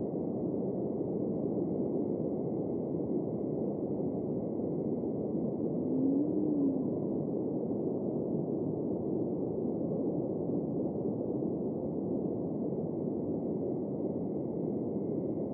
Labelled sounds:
Pacific Imperial Pigeon (Ducula pacifica)
- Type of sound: call